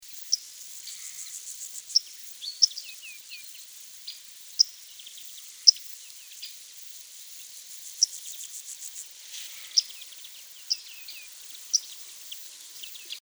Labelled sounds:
Corn Bunting (Emberiza calandra)
- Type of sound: call
- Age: adult
- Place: Mörbylånga Municipality, Kalmar County, Sweden
- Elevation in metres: 10
- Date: 2022-07-28 08:00
- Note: High Pass filter 200 MHz, Notch filter between ca 300-600 MHz to filter out noise